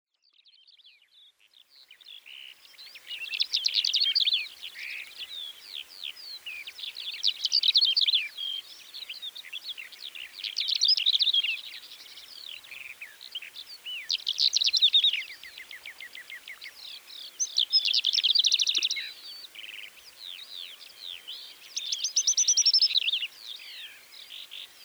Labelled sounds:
Greater Short-toed Lark (Calandrella brachydactyla)
- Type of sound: song
- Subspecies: longipennis
- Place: Korgalzhyn region, Akmola, Kazakhstan
- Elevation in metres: 300
- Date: 2013-05-07 20:00